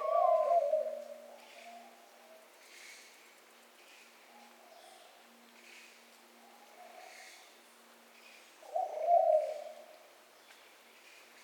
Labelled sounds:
Plumbeous Pigeon (Patagioenas plumbea)